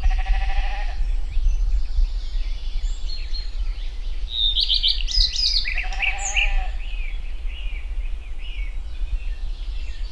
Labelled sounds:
Common Redstart (Phoenicurus phoenicurus)
- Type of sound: song